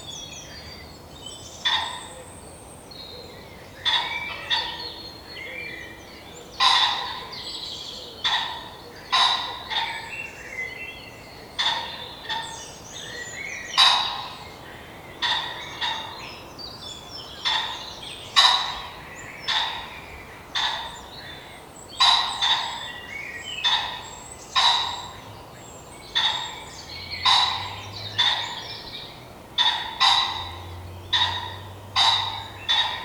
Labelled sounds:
Common Pheasant (Phasianus colchicus)
- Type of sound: call